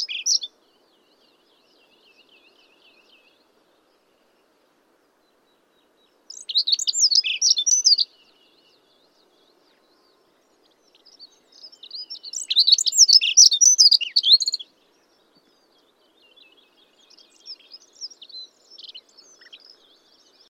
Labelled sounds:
Dunnock (Prunella modularis)
- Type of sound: song